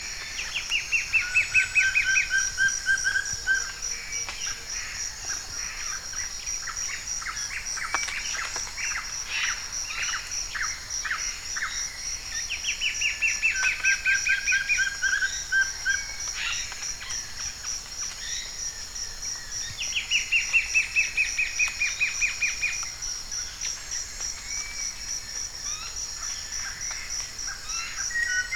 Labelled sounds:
White-flanked Antwren (Myrmotherula axillaris)
- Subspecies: axillaris